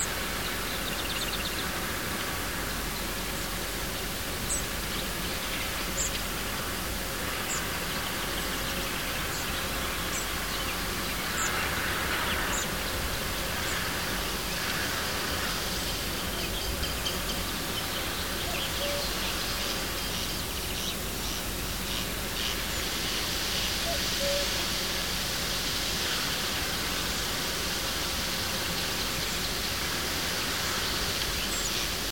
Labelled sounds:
Green Sandpiper (Tringa ochropus)
- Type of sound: Call